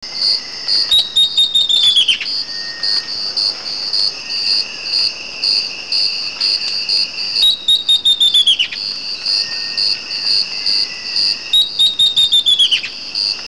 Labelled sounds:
Southern Chestnut-tailed Antbird (Sciaphylax hemimelaena)
- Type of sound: Song
- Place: Loboyoc, N of Puerto Maldonado (Madre de Dios), Peru
- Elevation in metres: 250
- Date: 2008-07-22 08:00